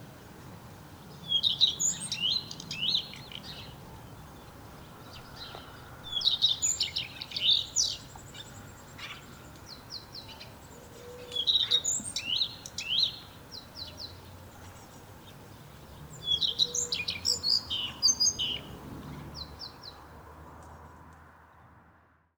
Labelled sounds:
Common Redstart (Phoenicurus phoenicurus)
- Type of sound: song